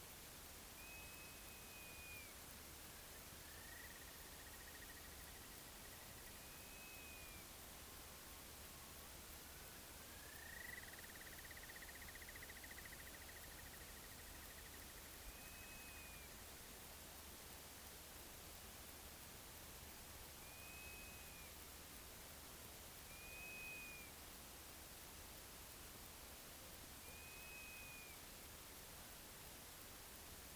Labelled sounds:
Eurasian Whimbrel (Numenius phaeopus)